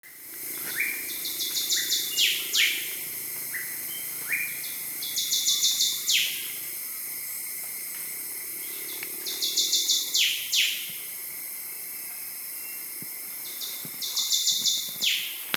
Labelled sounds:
Sooty Thicket Fantail (Rhipidura threnothorax)
- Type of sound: song
- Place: Yembun, Tambrauw Regency, West Papua, Indonesia
- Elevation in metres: 800
- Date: 2023-10-05 06:30
- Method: in the hand